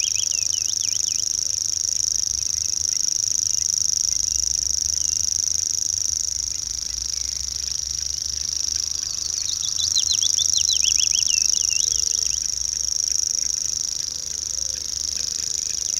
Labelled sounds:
Common Grasshopper Warbler (Locustella naevia)
- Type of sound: song